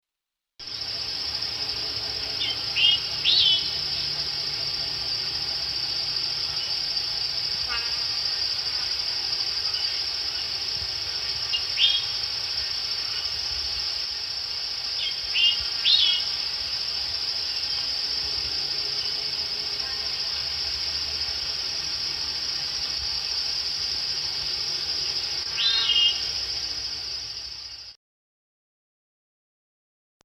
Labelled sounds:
Whitehead's Spiderhunter (Arachnothera juliae)
- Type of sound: song
- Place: Mount Kinabalu, Sabah, Borneo, Malaysia
- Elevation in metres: 1500